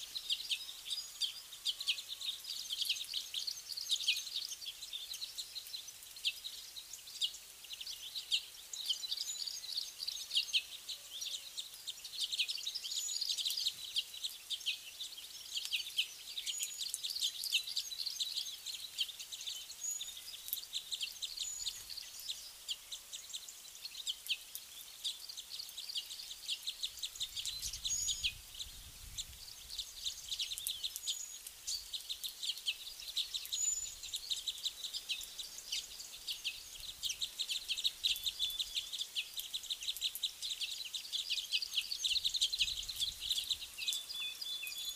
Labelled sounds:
Red Crossbill (Loxia curvirostra)